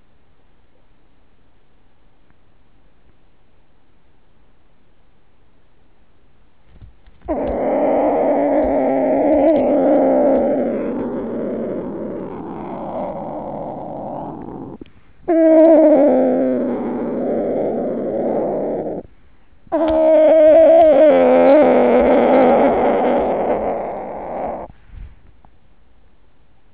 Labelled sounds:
Magenta Petrel (Pterodroma magentae)
- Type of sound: call